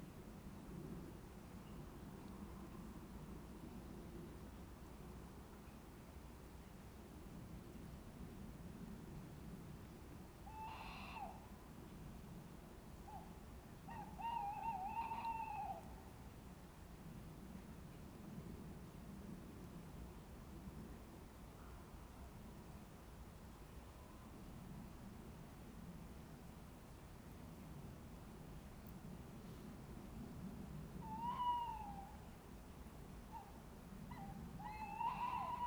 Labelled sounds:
Tawny Owl (Strix aluco)
- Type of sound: song